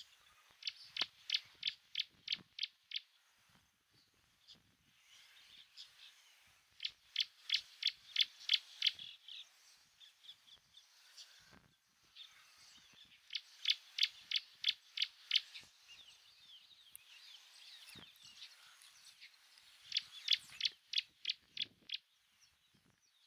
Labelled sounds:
Grey-backed Camaroptera (Camaroptera brevicaudata)
- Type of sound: song